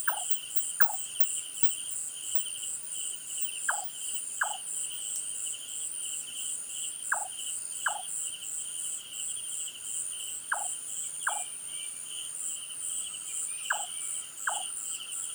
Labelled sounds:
Large-tailed Nightjar (Caprimulgus macrurus)
- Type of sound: song